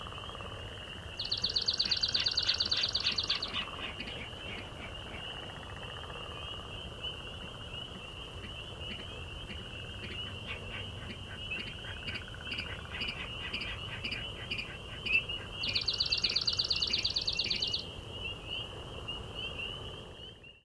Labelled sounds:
Virginia Rail (Rallus limicola)
- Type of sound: call
- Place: L'Île-Bizard, Montreal, Quebec, Canada
- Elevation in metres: 32
- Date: 2013-05-04 01:00
- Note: Same individuals as XC132397. Recorded from boardwalk in marsh